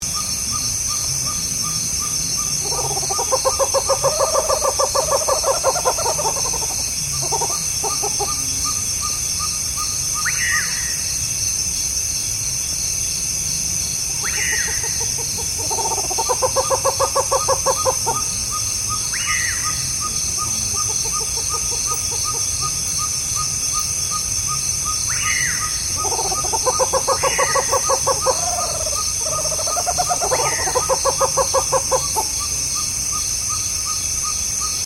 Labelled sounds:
Pacific Screech Owl (Megascops cooperi)
- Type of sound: song
- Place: La Ensenada Lodge, Puntarenas, Costa Rica
- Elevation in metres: 20
- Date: 2020-12-08 20:00
- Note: At least 2 individuals responding to playback, closest was about 10m away. Recorded with iPhone XR